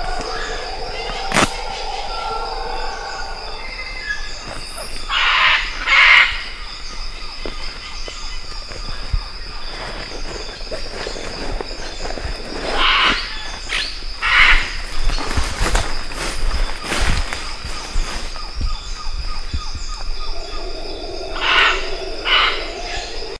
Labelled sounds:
Scarlet Macaw (Ara macao)
- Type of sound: call